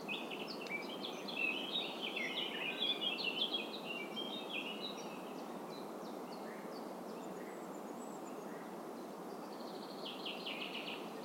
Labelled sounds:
Eurasian Blackcap (Sylvia atricapilla)
- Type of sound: song